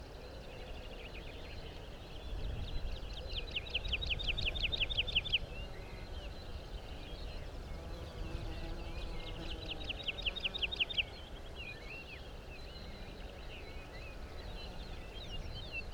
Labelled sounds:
Woodlark (Lullula arborea)
- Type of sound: song
- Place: Isnello, Provincia di Palermo, Sicilia, Italy
- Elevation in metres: 1100
- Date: 2015-05-06 19:00